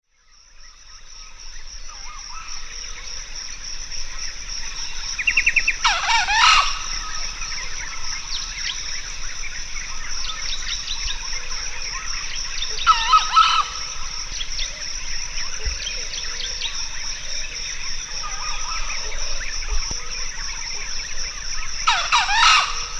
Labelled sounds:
Green Junglefowl (Gallus varius)
- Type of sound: song
- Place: Baluran National Park, Java, Indonesia
- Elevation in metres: 50